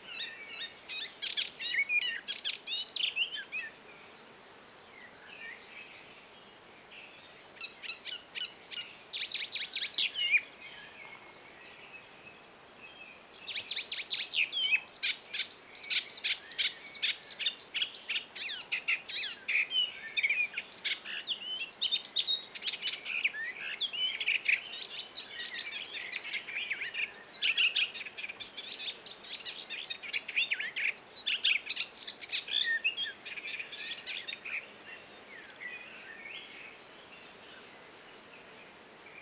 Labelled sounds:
Icterine Warbler (Hippolais icterina)
- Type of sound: song